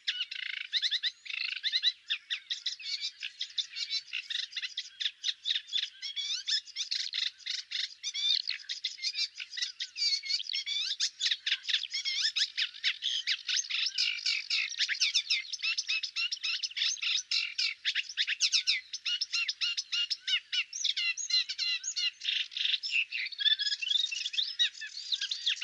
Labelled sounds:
Eurasian Reed Warbler (Acrocephalus scirpaceus)